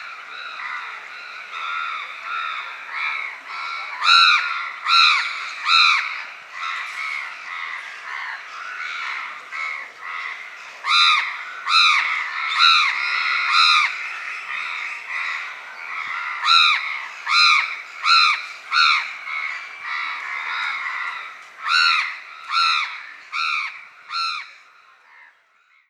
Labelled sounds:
House Crow (Corvus splendens)
- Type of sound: call